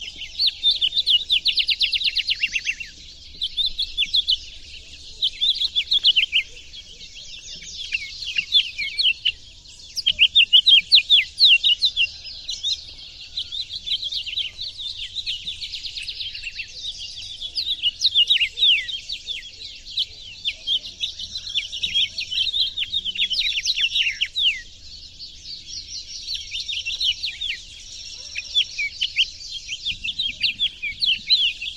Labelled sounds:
House Finch (Haemorhous mexicanus)
- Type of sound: song
- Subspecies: centralis
- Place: Isla de las aves, Atlacomulco, Estado de México, Mexico
- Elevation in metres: 2700
- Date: 2017-06-23 07:00